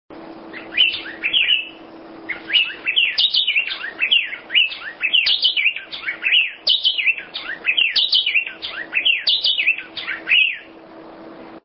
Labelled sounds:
Long-billed Wren (Cantorchilus longirostris)
- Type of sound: song
- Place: Moji valley, Cubatão, Sao Paulo state, Brazil
- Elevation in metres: 20
- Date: 2006-05-25